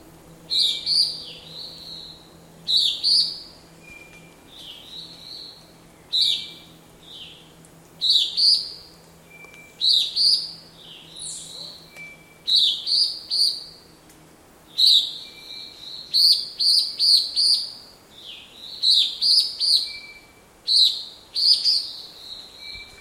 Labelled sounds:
Yellow-bellied Bulbul (Alophoixus phaeocephalus)
- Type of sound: call
- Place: Lower Kinabatangan River, Sabah, Borneo, Malaysia
- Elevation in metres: 10
- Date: 2015-08-16 12:00